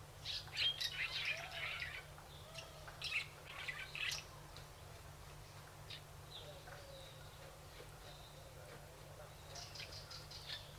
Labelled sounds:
Red-rumped Swallow (Cecropis daurica)